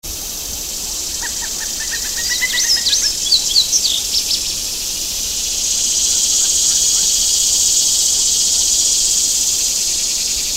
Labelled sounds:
Pileated Woodpecker (Dryocopus pileatus)
- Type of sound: call, flight call
- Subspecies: pileatus
- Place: Rankin Bottoms, White Pine, Tennessee, United States
- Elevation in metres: 100
- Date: 2010-07-21